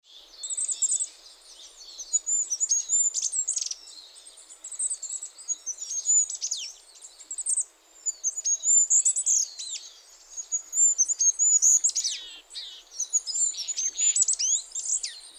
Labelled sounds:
Goldcrest (Regulus regulus)
- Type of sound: song, subsong
- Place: Gmina Lipowiec Kościelny, mławski, mazowieckie, Poland
- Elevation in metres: 160
- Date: 2017-03-09 10:00